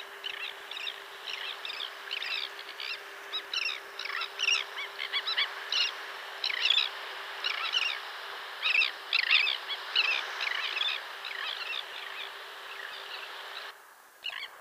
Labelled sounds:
Elegant Tern (Thalasseus elegans)
- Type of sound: call